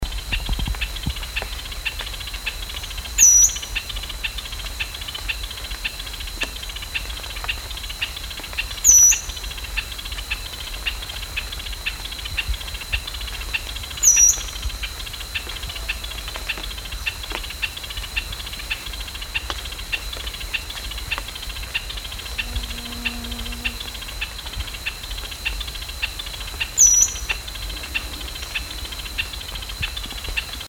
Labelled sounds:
Rufous-capped Spinetail (Synallaxis ruficapilla)
- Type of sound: song
- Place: Lençois, Bahia. Road to Remanso, Brazil
- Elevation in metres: 480
- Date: 1997-07-18 06:36
- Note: humid forest - same birds as recorded in XC278471. For ssp "chapadadiamantinensis" see discussion on XC80910 and related forum topic 12610